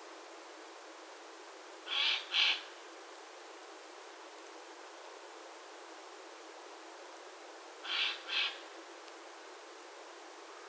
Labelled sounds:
Eurasian Jay (Garrulus glandarius)
- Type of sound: call